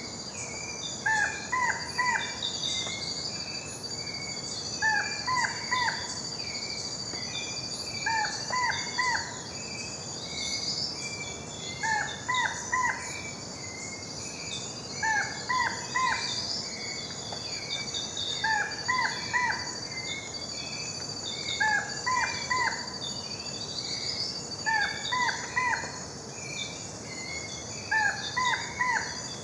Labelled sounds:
Lined Forest Falcon (Micrastur gilvicollis)
- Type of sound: song